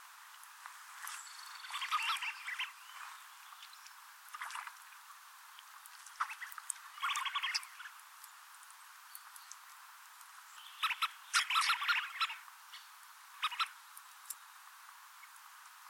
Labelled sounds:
Tufted Duck (Aythya fuligula)
- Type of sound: call, song
- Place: Bentveld, Zandvoort, Noord-Holland, Netherlands
- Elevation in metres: 0
- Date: 2017-03-28 10:00